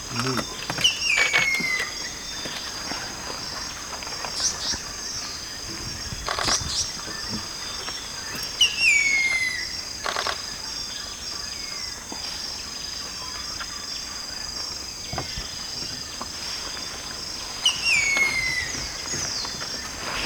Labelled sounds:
Jerdon's Baza (Aviceda jerdoni)
- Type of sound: call
- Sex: male
- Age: adult
- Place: Menanggol tributary, Lower Kinabatangan River, Sabah, Borneo, Malaysia
- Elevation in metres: 20
- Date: 2019-10-04 08:00